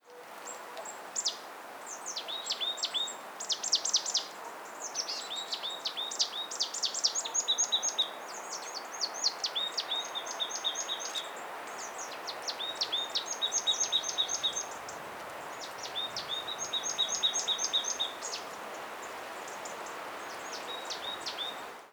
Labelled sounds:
Marsh Tit (Poecile palustris)
- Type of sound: call, song
- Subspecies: italicus
- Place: Mercantour National Park (near Breil-sur-Roya), Alpes-Maritimes, Provence-Alpes-Côte d'Azur, France
- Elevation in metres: 650
- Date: 2015-04-05 12:00